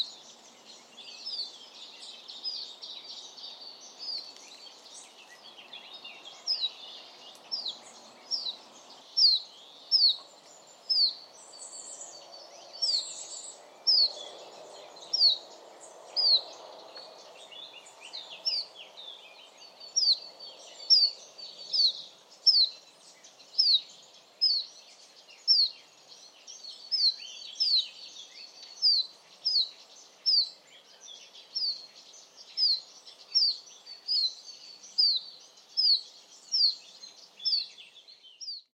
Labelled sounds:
Iberian Chiffchaff (Phylloscopus ibericus)